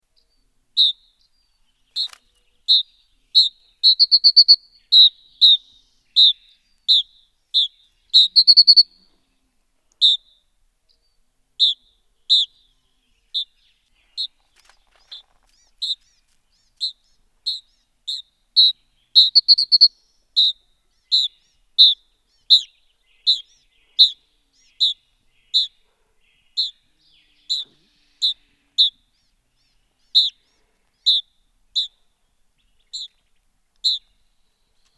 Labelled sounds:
Canyon Wren (Catherpes mexicanus)
- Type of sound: call
- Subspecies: conspersus
- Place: United States Irish Canyon, Moffat Co., Colorado, United States
- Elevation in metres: 2020
- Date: 2012-05-08 09:45